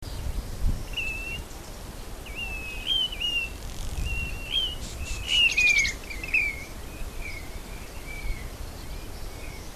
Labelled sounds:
Blue-naped Mousebird (Urocolius macrourus)
- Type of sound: call, song
- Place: American Campsite, Langano, Ethiopia
- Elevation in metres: 1666
- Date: 2010-05-02